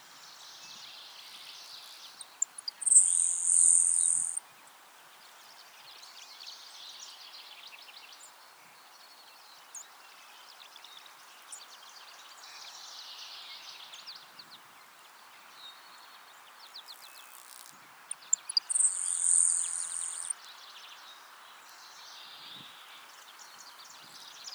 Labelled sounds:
Grasshopper Sparrow (Ammodramus savannarum)
- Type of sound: song